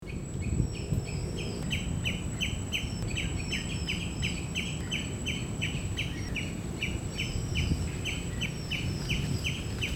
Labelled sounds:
Common Redshank (Tringa totanus)
- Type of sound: alarm call
- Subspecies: totanus
- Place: Nusa Dua lagoon, Nusa Dua, Badung, Bali, Indonesia
- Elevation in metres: 10
- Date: 2013-09-23 16:30
- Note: 2 birds, alarm call in a mangrove area